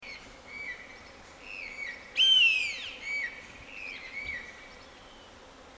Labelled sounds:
Grey-lined Hawk (Buteo nitidus)
- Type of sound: Song
- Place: Amargosa, Bahia., Brazil
- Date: 2007-08-21 11:13